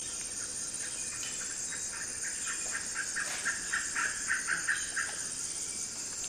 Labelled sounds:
Yellow-whiskered Greenbul (Eurillas latirostris)
- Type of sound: song
- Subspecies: congener
- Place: Parc National du Banco, Ivory Coast
- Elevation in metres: 30
- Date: 2016-11-20 07:30